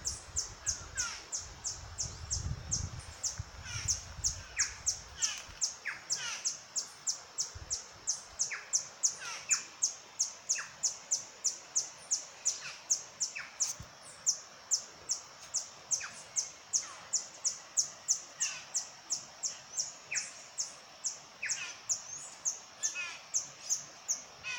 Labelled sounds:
Rufous-tailed Hummingbird (Amazilia tzacatl)
- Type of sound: song